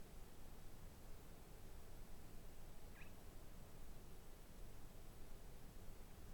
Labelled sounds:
Spotted Crake (Porzana porzana)
- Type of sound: call, flight call, nocturnal flight call
- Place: Stiens, Leeuwarden, Friesland, Netherlands
- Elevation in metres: 0
- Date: 2021-09-02 04:01